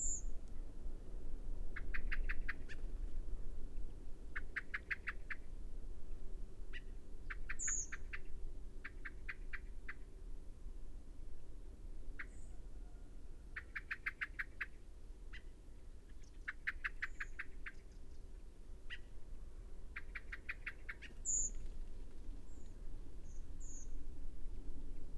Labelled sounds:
Common Blackbird (Turdus merula)
- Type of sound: call